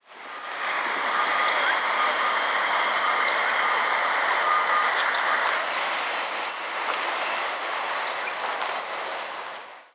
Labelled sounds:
Groove-billed Ani (Crotophaga sulcirostris)
- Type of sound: song
- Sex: male
- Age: adult
- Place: Sand Creek, Denver Co., Colorado, United States
- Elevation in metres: 1600
- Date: 2019-09-09 8:50
- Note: lots of traffic noise, same as XC614082